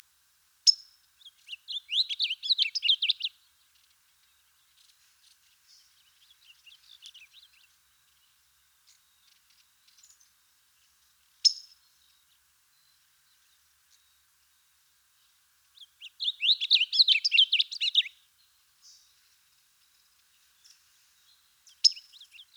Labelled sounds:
Blue Grosbeak (Passerina caerulea)
- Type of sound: call, song
- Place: Laguna de Texcoco, Texcoco Municipality, Estado de México, Mexico
- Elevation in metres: 2200
- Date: 2022-08-18 09:23